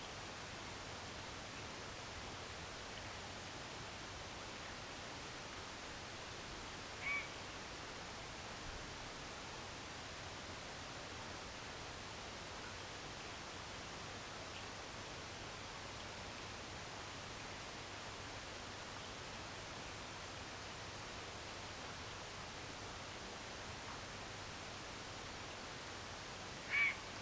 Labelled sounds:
Grey Heron (Ardea cinerea)
- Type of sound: nocturnal flight call
- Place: Waltenheim, Haut-Rhin, Grand Est, France
- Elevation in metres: 280
- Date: 2020-04-26 22:38